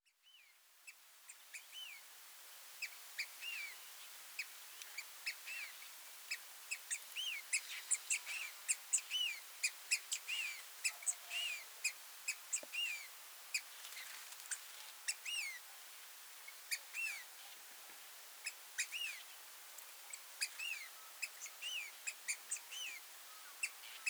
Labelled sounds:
Chilean Elaenia (Elaenia chilensis)
- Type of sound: aberrant, begging call
- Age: adult
- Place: Laguna de Icalma, Chile
- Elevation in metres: 1200
- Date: 2024-03-03 09:30